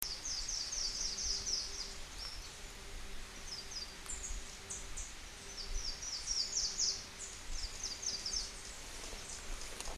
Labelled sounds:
Slate-throated Whitestart (Myioborus miniatus)
- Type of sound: call
- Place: RNA El Dorado, Sierra de Santa Marta, Magdalena, Colombia
- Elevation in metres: 1800